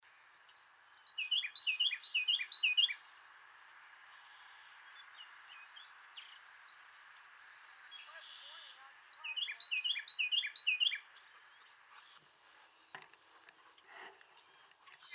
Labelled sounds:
Carolina Wren (Thryothorus ludovicianus)
- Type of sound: song
- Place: Hisle Park, United States
- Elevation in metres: 300
- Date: 2016-07-10 09:00
- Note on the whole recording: Editing: High-pass filter, cutoff frequency 1kHz Equipment: Olympus WS-822 digital recorder with Wildtronics Mono amplified parabolic microphone